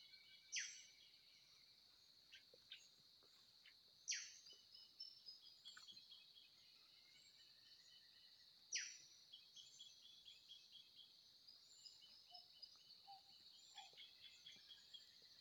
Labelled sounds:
Common Square-tailed Drongo (Dicrurus ludwigii)
- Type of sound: call